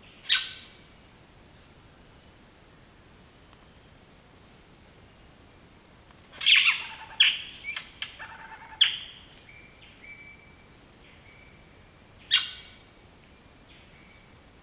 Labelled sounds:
Tooth-billed Bowerbird (Scenopoeetes dentirostris)
- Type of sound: song